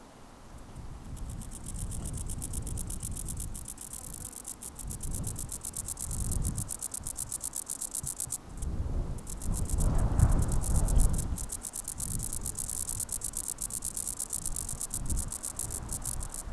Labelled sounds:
Stripe-winged Grasshopper (Stenobothrus lineatus)
- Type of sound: courtship song
- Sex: male
- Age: adult
- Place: Bretagne, Crozon, W. Menesguen, France
- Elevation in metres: 90
- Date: 1992-07-27 17:00
- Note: startgeluidjes balts, veel wind, social: mf